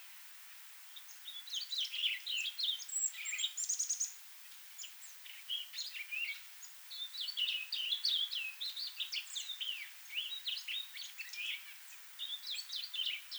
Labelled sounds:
Purple Finch (Haemorhous purpureus)